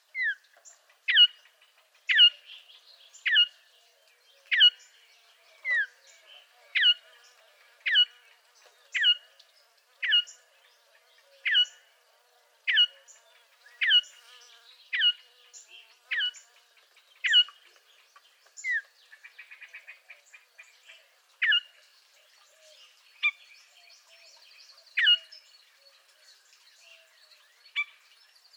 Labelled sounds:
Bullock's Oriole (Icterus bullockii)
- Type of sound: call